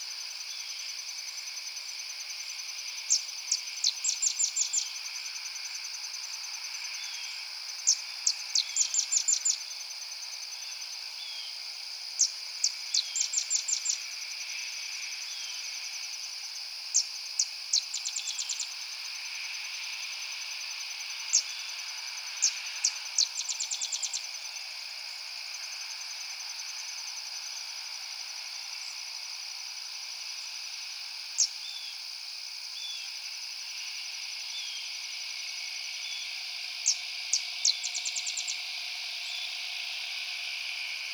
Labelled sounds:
Sedge Wren (Cistothorus stellaris)
- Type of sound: song